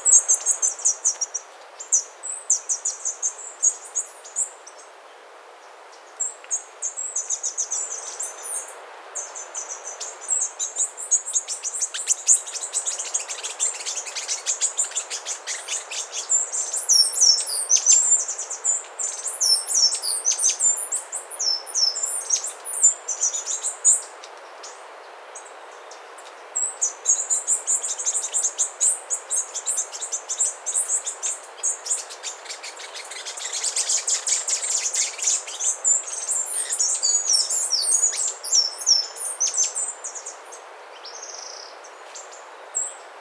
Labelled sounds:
Black-capped Hemispingus (Kleinothraupis atropileus)
- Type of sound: song